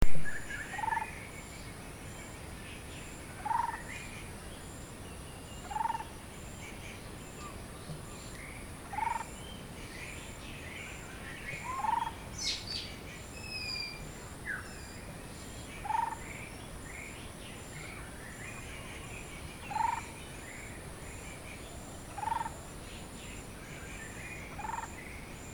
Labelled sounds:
Lineated Barbet (Psilopogon lineatus)
- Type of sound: call
- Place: Kawlin (near Taungbon), Katha, Sagaing Region, Myanmar
- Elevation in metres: 320
- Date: 2019-01-19 12:00